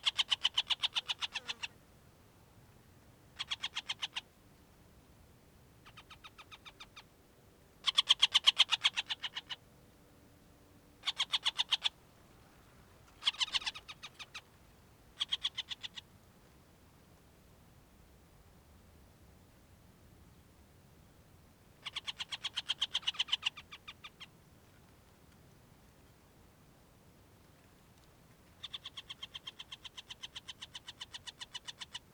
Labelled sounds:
Montagu's Harrier (Circus pygargus)